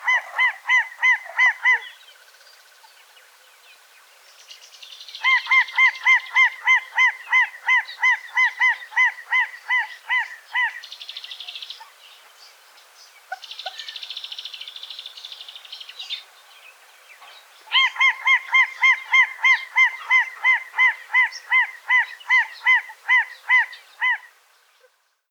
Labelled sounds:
African Jacana (Actophilornis africanus)
- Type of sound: call
- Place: Delareyville, Ngaka Modiri Molema, North West, South Africa
- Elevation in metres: 1500
- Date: 2019-05-28 07:30
- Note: African Jacana at recently filled farm dam